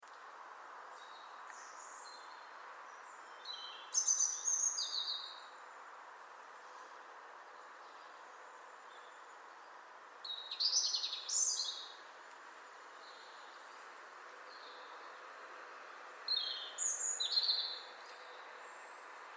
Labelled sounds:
European Robin (Erithacus rubecula)
- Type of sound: song
- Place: Convento Franciscano de Montariol, São Victor, Braga, Portugal
- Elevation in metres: 260
- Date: 2021-09-16 10:12